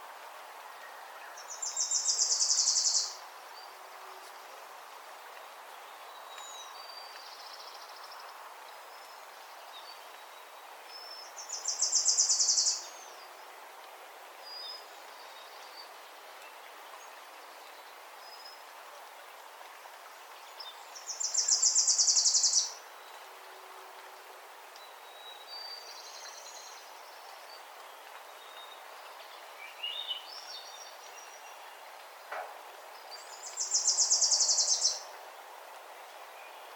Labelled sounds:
Wilson's Warbler (Cardellina pusilla)
- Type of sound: song